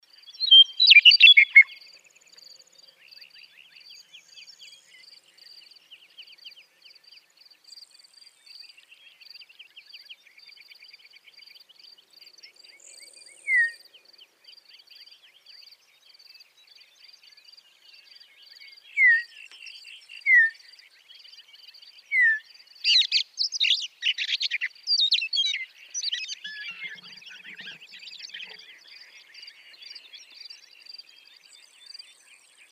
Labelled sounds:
Western Meadowlark (Sturnella neglecta)
- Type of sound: call, flight song, song
- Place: Pawnee National Grassland, Colorado, United States
- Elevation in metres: 1500
- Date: 2014-06-04 07:07
- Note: Individual No 2, first recording; one song, some clear notes, then flight song variation